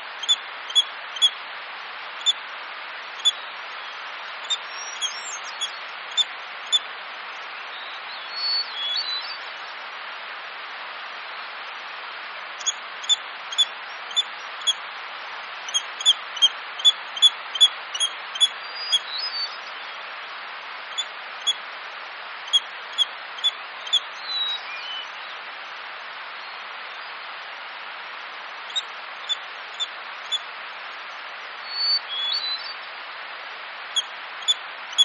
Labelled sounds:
Spotted Sandpiper (Actitis macularius)
- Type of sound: alarm call